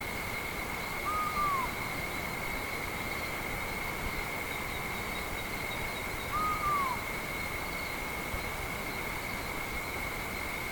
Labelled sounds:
Luzon Scops Owl (Otus longicornis)
- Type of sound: song
- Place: Banaue, Ifugao, Cordillera Administrative Region, Philippines
- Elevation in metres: 1200
- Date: 1985-03-07 20:00
- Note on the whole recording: On evergreen slope 12 km above Banaue town, in distance